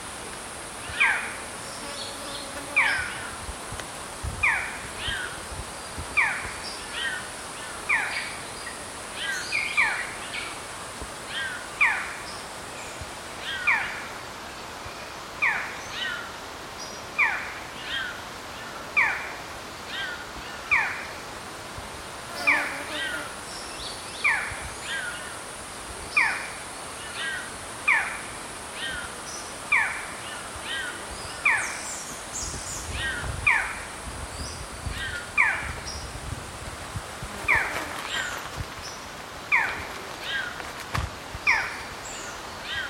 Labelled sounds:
Barred Forest Falcon (Micrastur ruficollis)
- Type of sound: song